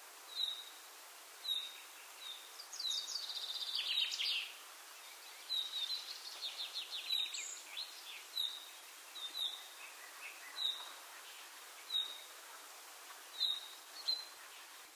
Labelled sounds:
Common Chaffinch (Fringilla coelebs)